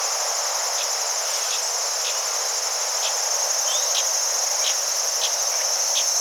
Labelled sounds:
Common Yellowthroat (Geothlypis trichas)
- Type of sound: call
- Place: Sandy Hook, Monmouth Co., NJ, United States
- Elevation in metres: 0
- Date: 2021-09-10 07:00